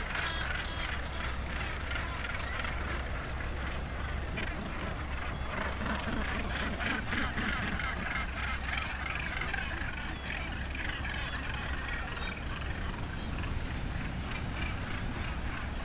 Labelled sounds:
Northern Gannet (Morus bassanus)